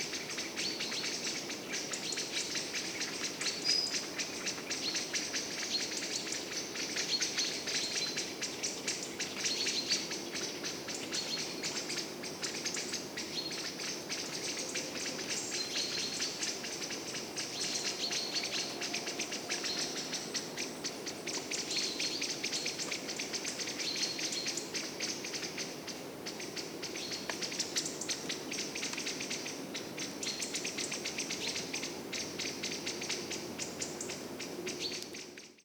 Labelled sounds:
Common Blackbird (Turdus merula)
- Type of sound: call